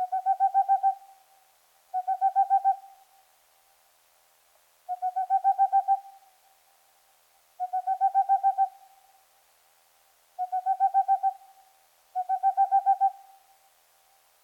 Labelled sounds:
Boreal Owl (Aegolius funereus)
- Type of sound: song